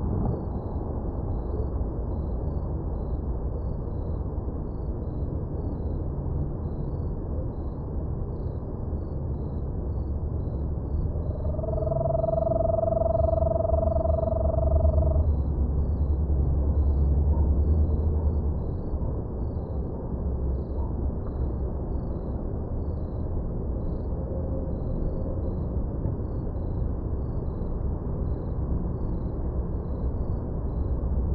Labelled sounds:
Eastern Screech Owl (Megascops asio)
- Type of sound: song